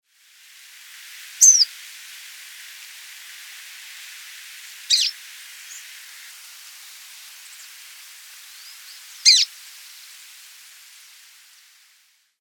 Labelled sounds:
Double-collared Seedeater (Sporophila caerulescens)
- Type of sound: song
- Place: Arroyo Saladillo, 25 de Mayo, Buenos Aires, Argentina
- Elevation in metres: 25
- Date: 2004-03-01